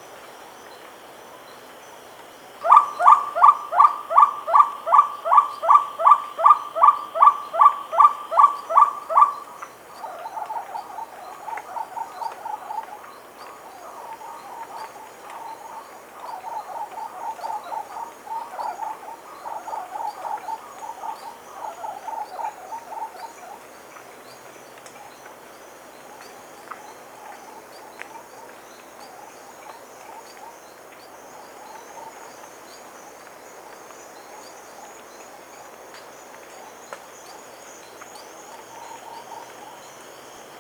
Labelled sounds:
Spot-winged Wood Quail (Odontophorus capueira)